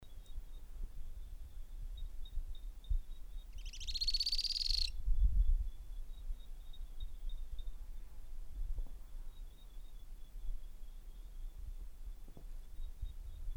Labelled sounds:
Streak-backed Canastero (Asthenes wyatti)
- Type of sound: song
- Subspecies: sanctaemartae
- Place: Quebrada La Cristalina, Sierra Nevada de Santa Marta, Ciénaga, Magdalena, Colombia
- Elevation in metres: 3630
- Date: 2015-12-14 10:00